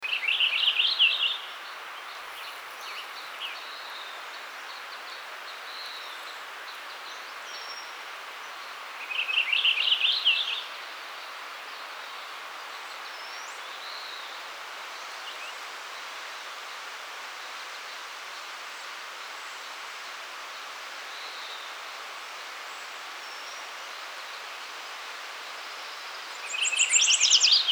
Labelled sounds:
Cassin's Finch (Haemorhous cassinii)
- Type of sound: song
- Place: Wenas Campground, WA, United States
- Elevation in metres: 750
- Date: 2015-06-19 09:19